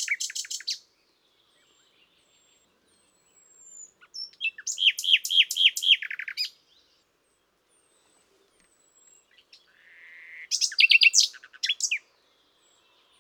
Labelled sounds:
Common Nightingale (Luscinia megarhynchos)
- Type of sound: song